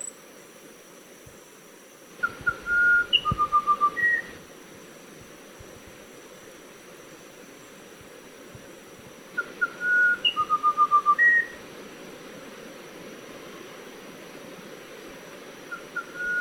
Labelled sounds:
Rufous-and-white Wren (Thryophilus rufalbus)